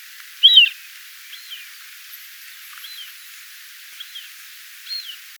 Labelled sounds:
Eurasian Wigeon (Mareca penelope)
- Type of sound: call
- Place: Brandenburg (near Zehdenick), Brandenburg, Germany
- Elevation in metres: 50
- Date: 2017-04-08 18:30